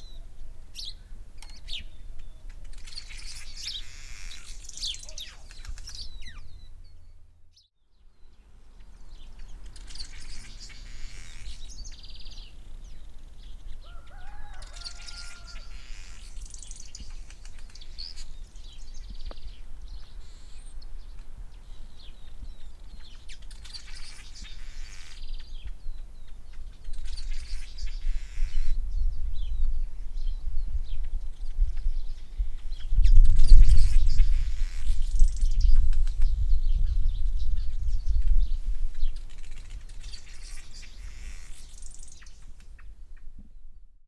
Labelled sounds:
Rüppell's Weaver (Ploceus galbula)
- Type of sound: call
- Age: adult
- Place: Bihan, Abha, Aseer Province, Saudi Arabia
- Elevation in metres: 2700
- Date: 2022-08-18 16:00
- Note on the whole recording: Two cuts, taken c1min apart of several birds, giving typical 'sizzling' weaver calls from junipers in mist